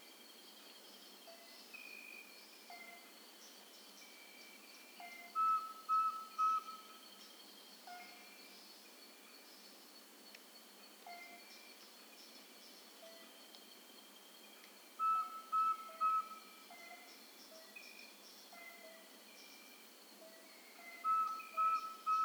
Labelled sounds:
East Brazilian Pygmy Owl (Glaucidium minutissimum)
- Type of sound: song